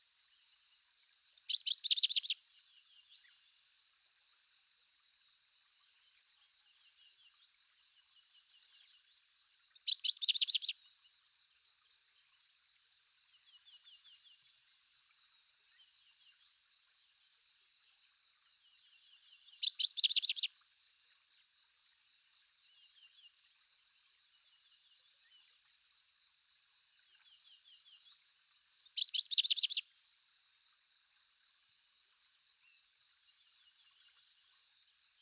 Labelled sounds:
Oaxaca Sparrow (Aimophila notosticta)
- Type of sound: song
- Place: San Agustín Etla, San Agustín Etla, Oaxaca, Mexico
- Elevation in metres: 1800
- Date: 2022-06-21 09:14